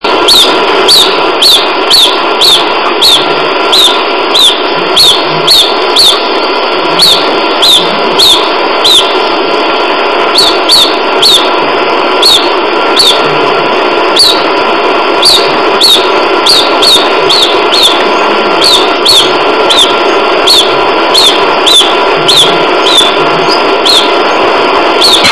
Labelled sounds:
White-tailed Nuthatch (Sitta himalayensis)
- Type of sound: call
- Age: adult
- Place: Putao Township (near Ziradum), Putao, Kachin, Myanmar
- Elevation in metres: 2400
- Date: 2011-02-04 11:00